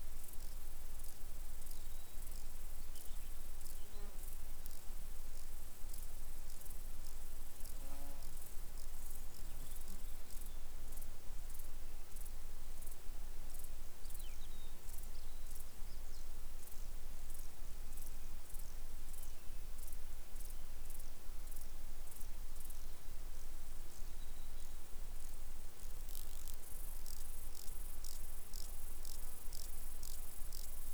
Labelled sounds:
Stauroderus scalaris
- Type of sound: calling song